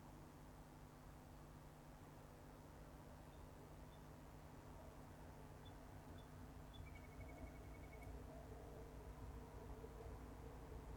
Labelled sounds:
Little Grebe (Tachybaptus ruficollis)
- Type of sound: nocturnal flight call
- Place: Jarrow, County Durham, Great Britain, United Kingdom
- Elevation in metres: 30
- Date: 2022-05-30 23:00